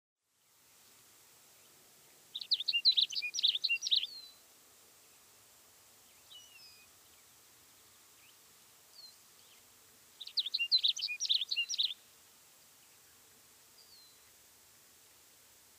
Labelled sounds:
Bell's Sparrow (Artemisiospiza belli)
- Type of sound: song
- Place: Sheephead Mt Rd by I-8 rest area, N of Buckman Springs Rd, Cleveland National Forest, San Diego Co, California, United States
- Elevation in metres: 1400
- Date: 2015-05-02 07:36